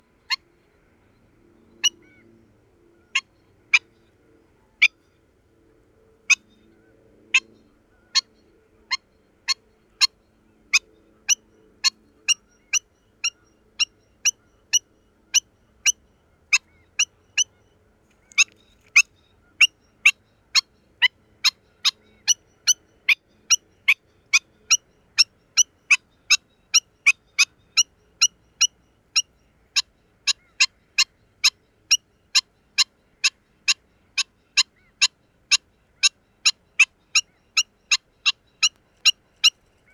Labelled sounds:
Black-winged Stilt (Himantopus himantopus)
- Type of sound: alarm call, call
- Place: Hyères, Var, Provence-Alpes-Côte d'Azur, France
- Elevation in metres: 0
- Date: 2018-05-01 11:00